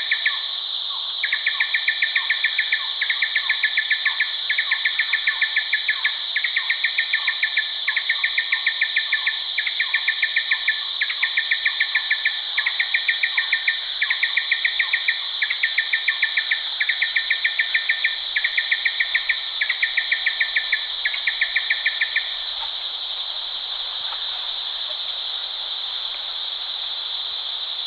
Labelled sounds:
Moustached Tinkerbird (Pogoniulus leucomystax)
- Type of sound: song